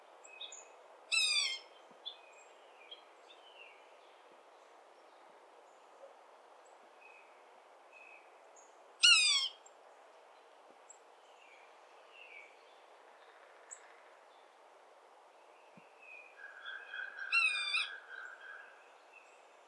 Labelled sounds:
Yellow-bellied Sapsucker (Sphyrapicus varius)
- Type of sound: call
- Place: Chapel Hill, Orange County, North Carolina, United States
- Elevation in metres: 80
- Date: 2024-02-01 08:30